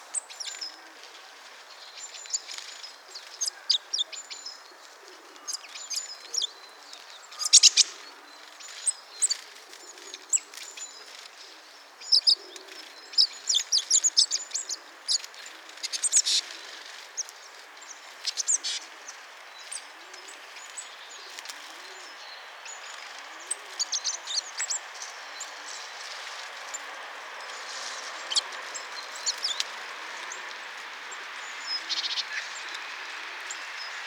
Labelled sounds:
Eurasian Blue Tit (Cyanistes caeruleus)
- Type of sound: aberrant, call, flight call, subsong
- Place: Dampierre-en-Yvelines, Yvelines, Île-de-France, France
- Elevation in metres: 100
- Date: 2020-01-25 09:00